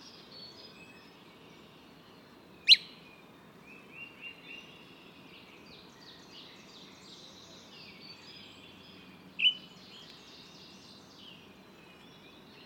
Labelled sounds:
Great Crested Flycatcher (Myiarchus crinitus)
- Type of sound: call